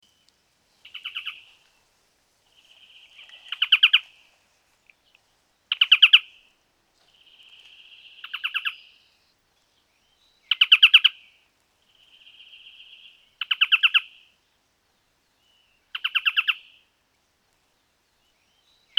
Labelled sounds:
Ochre-flanked Tapaculo (Eugralla paradoxa)
- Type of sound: song
- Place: Parque Nacional Nahuelbuta entrance road, VIII Region, Chile
- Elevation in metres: 600
- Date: 2012-11-08 11:20
- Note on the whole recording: full song from a bird in response to playback. While the bird was singing it was perched about 1m off the ground in a dense roadside bamboo patch